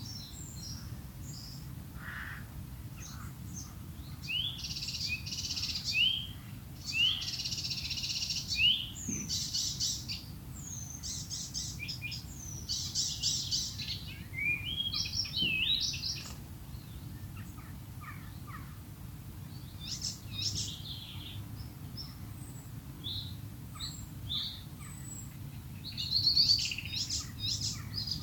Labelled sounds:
Icterine Warbler (Hippolais icterina)
- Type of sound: song